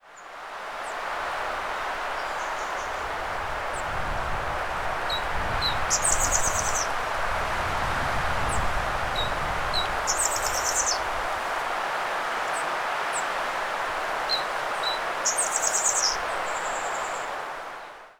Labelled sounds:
Black-faced Grassquit (Melanospiza bicolor)
- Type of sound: song
- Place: South Abaco, Bahamas
- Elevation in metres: 10
- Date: 2009-04-04 12:00